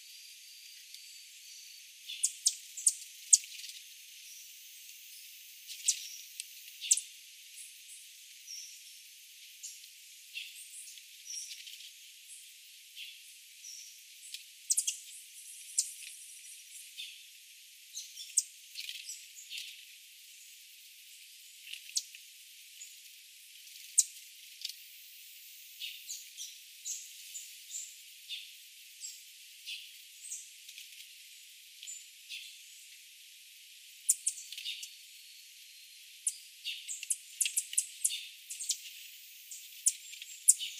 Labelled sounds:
Rufous-throated Tanager (Ixothraupis rufigula)
- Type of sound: call
- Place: Un Poco del Choco, Pichincha, Ecuador
- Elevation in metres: 1200
- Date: 2014-11-25 12:00